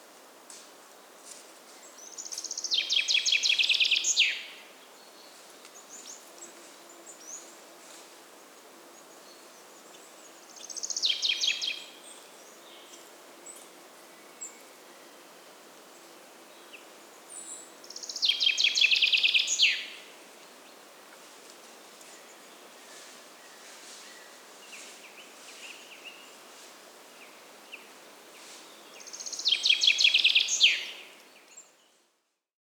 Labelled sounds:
Common Chaffinch (Fringilla coelebs)
- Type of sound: song